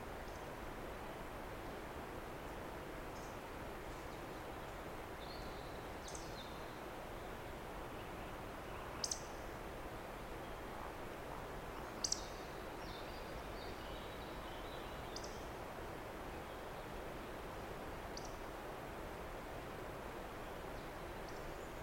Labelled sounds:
Eurasian Woodcock (Scolopax rusticola)
- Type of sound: flight call
- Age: adult
- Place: Tatranská Javorina, Poprad District, Prešov Region, Slovakia
- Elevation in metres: 50
- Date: 2021-06-22 21:00